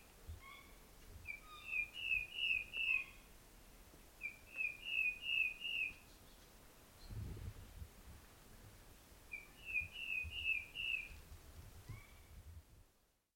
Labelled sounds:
Mountain Mouse-warbler (Origma robusta)